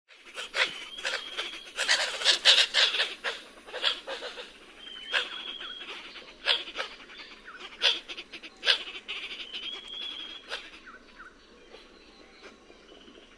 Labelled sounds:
Ross's Turaco (Tauraco rossae)
- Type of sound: call
- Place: Kibale National Park, Western Region, Uganda
- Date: 2022-06-20 10:00
- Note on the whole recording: Agressive calls between two birds with a third (female?) next to them